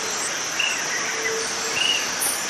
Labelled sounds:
Short-crested Flycatcher (Myiarchus ferox)
- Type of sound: call
- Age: adult
- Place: Aparecida de Goiânia, Viveiro Madeira Real, Goiás, Brazil
- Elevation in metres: 750
- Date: 2022-03-26 8:13